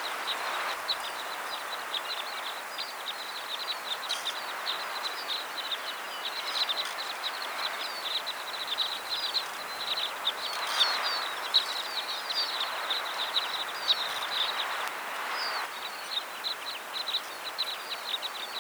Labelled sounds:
Red Crossbill (Loxia curvirostra)
- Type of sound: flight call